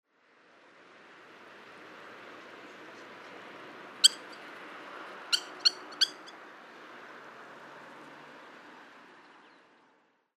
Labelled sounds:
Spur-winged Lapwing (Vanellus spinosus)
- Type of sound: call
- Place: Strzelno, Kujawsko-Pomorskie Voivodeship, Poland
- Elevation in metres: 100
- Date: 2017-10-22 15:30